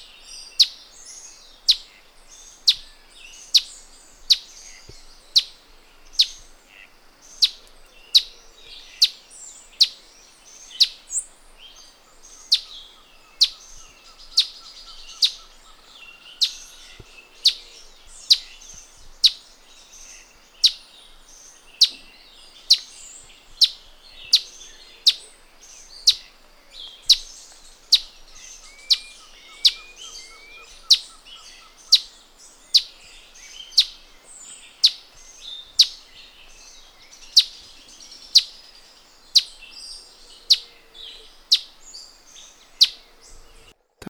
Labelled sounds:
Ruby-crowned Tanager (Tachyphonus coronatus)
- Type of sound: chamado